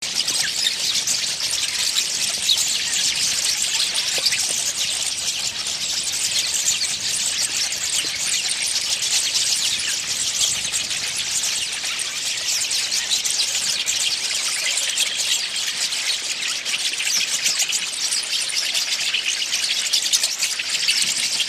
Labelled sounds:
Rosy Starling (Pastor roseus)
- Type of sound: song
- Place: Jandari, Georgia
- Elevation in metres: 300
- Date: 2013-05-16 14:30
- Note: flock ca 50 birds